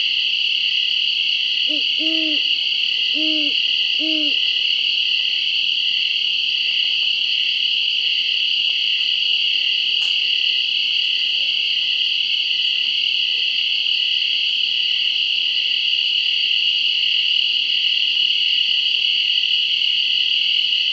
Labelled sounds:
Great Horned Owl (Bubo virginianus)
- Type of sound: call
- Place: Big Dalton Canyon, Glendora, Los Angeles County, California, United States
- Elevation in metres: 380
- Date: 2019-10-06 19:42